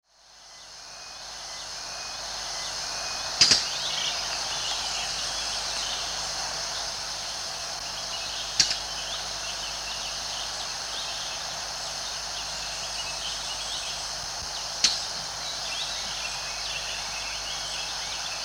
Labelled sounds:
Spectacled Spiderhunter (Arachnothera flavigaster)
- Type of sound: call
- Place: Danum Valley, Sabah, Borneo, Malaysia